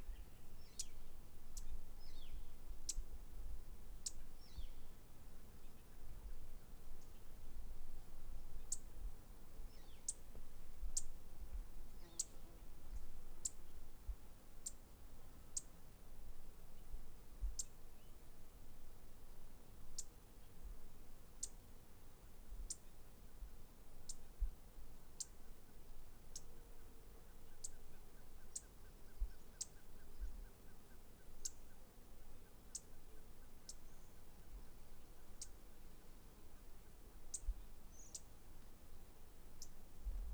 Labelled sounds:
Black-crested Warbler (Myiothlypis nigrocristata)
- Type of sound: call